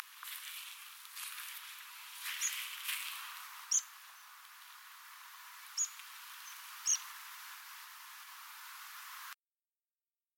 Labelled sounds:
Water Pipit (Anthus spinoletta)
- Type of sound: call, flight call
- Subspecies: coutellii
- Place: Yotvata, Southern circular field, Israel
- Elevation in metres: 70
- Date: 2020-01-28 09:30